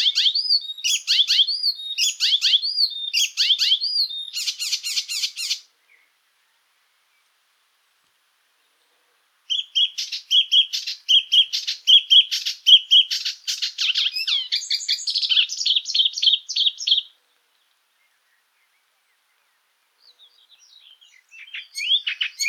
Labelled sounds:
Icterine Warbler (Hippolais icterina)
- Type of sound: song